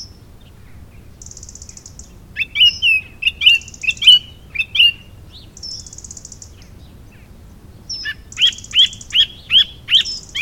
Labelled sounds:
Song Thrush (Turdus philomelos)
- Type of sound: song